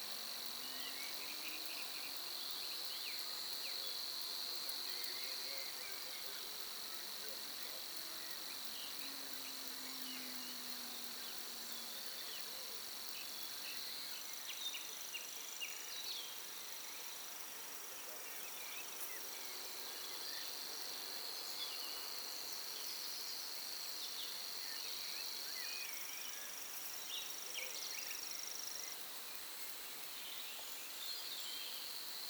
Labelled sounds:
Savi's Warbler (Locustella luscinioides)